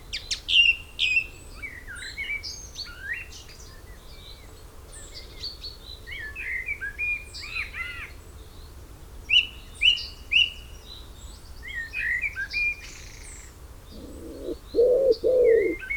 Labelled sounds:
Common Wood Pigeon (Columba palumbus)